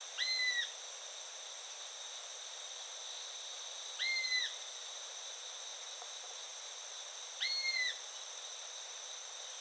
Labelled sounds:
Black-and-yellow Broadbill (Eurylaimus ochromalus)
- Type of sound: call
- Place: SAFE project, Sabah, Borneo, Malaysia
- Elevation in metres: 480
- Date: 2018-03-07 12:42
- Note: 'Kheeee' sound this species sporadically makes